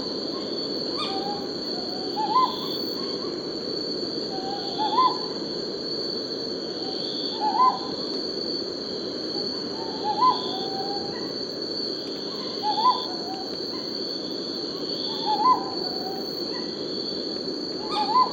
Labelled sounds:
Ryukyu Scops Owl (Otus elegans)